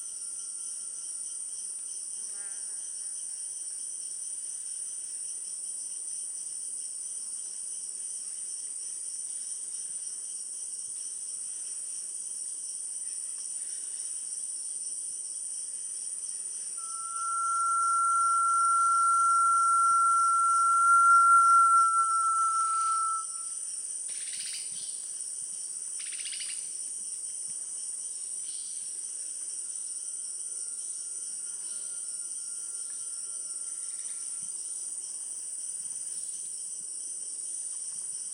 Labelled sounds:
Brazilian Tinamou (Crypturellus strigulosus)
- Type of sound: song